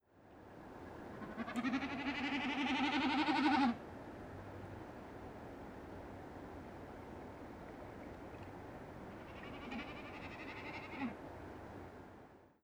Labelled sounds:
Common Snipe (Gallinago gallinago)
- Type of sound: song
- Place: Umeå stad, Västerbottens län, Sweden
- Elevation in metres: 10
- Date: 2021-05-08 23:00